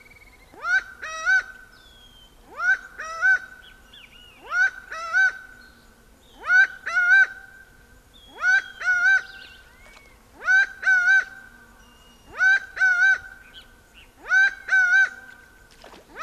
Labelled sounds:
Laughing Falcon (Herpetotheres cachinnans)
- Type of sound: Song